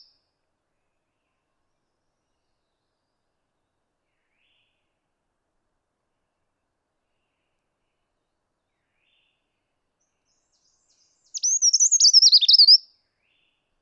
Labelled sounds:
Scaly-breasted Cupwing (Pnoepyga albiventer)
- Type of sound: song